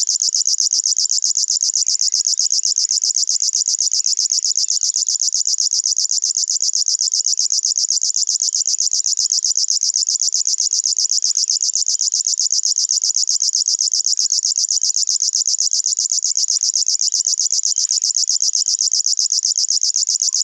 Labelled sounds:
River Warbler (Locustella fluviatilis)
- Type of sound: song